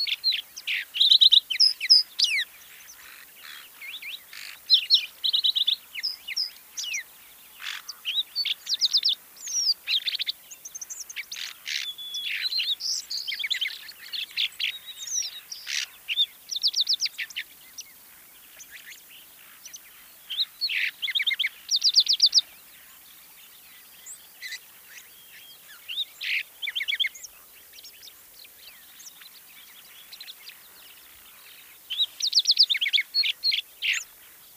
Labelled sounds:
Lark Sparrow (Chondestes grammacus)